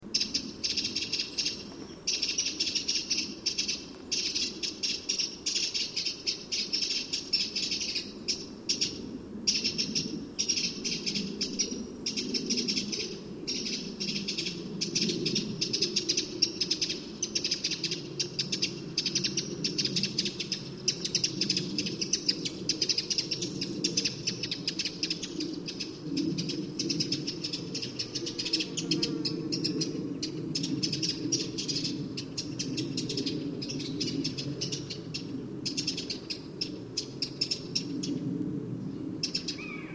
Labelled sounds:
Eurasian Wren (Troglodytes troglodytes)
- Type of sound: call
- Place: Brénod, Ain, Auvergne-Rhône-Alpes, France
- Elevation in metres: 950
- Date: 2018-10-13 08:00